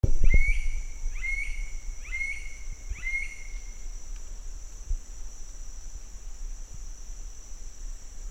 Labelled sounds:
Red-billed Woodcreeper (Hylexetastes perrotii)
- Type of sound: song
- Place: Manaus, Amazonas, Brazil
- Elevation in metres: 100
- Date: 2011-01-30 08:00